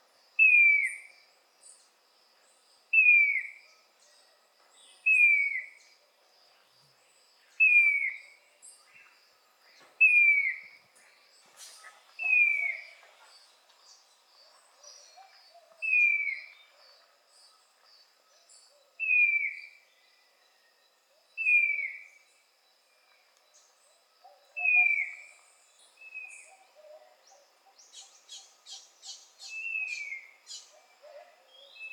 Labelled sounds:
Slaty-capped Shrike-Vireo (Vireolanius leucotis)
- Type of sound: song